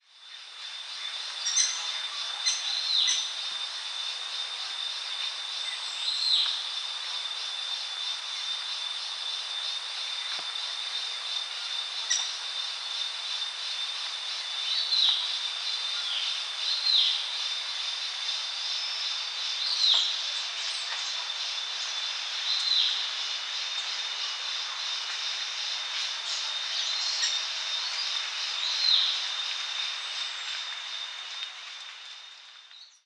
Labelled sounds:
Maroon Woodpecker (Blythipicus rubiginosus)
- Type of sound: call
- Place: Fraser's Hill, Pahang, Malaysia
- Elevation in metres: 1200
- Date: 2018-06-23 09:00